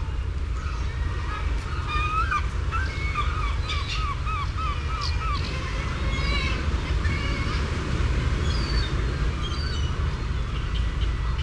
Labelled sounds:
Common House Martin (Delichon urbicum)